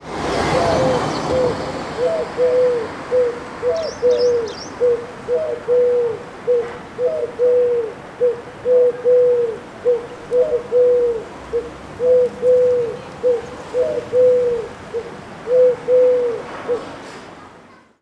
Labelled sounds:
Eurasian Collared Dove (Streptopelia decaocto)
- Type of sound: song
- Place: Caniçal, Madeira, Madeira, Portugal
- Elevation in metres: 50
- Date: 2016-05-01 11:20